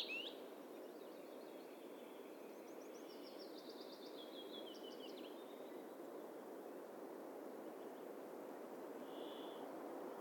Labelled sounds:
Willow Warbler (Phylloscopus trochilus)
- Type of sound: song